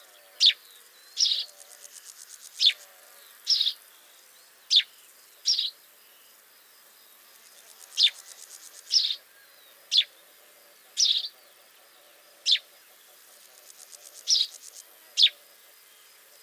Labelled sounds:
Eurasian Tree Sparrow (Passer montanus)
- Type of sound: call